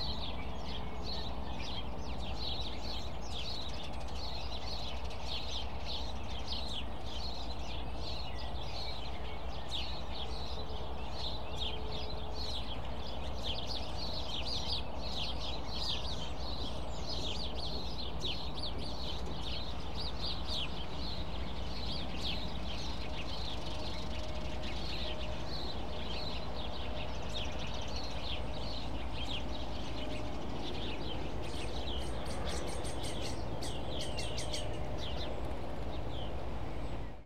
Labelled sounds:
House Sparrow (Passer domesticus)